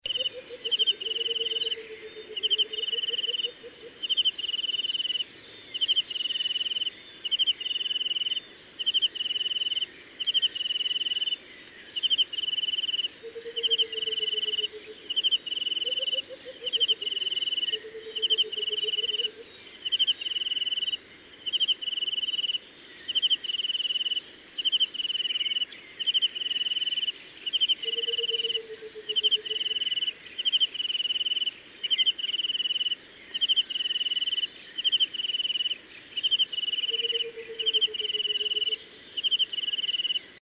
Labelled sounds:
Burchell's Coucal (Centropus burchellii)
- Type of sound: song
- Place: Orbi Gorge, South Africa
- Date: 2006-12-30
- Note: In background (of a cricket or frog??)